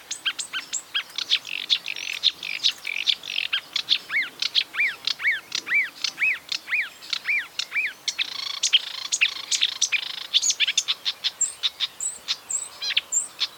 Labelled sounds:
Marsh Warbler (Acrocephalus palustris)
- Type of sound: song